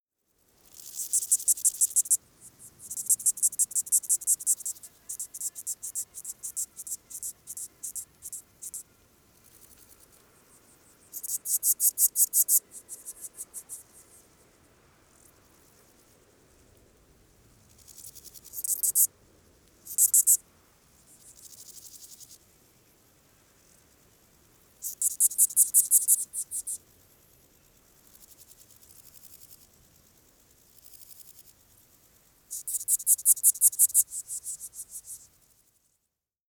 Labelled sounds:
Mieg's Saddle Bush-cricket (Neocallicrania miegii)
- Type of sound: calling song
- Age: adult
- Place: Monton de Trigo, Segovia, Castilla y León, Spain
- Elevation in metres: 2000
- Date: 2017-07-14 17:25
- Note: High-pass filtered. m10 + stereo clippy em172